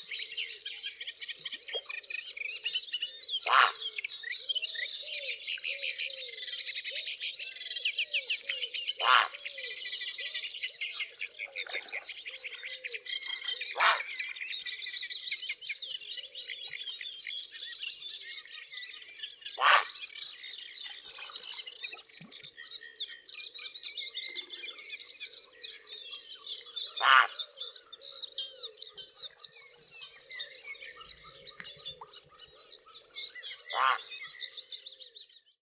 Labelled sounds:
Grey Heron (Ardea cinerea)